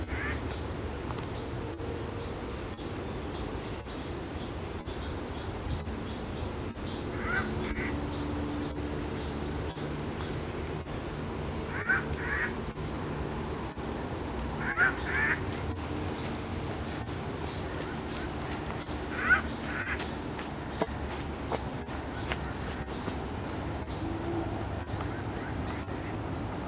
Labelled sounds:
Yellow-billed Cacique (Amblycercus holosericeus)
- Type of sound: alarm call
- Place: San Salvador, San Salvador, San Salvador, El Salvador
- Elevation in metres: 900
- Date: 2017-11-06 02:30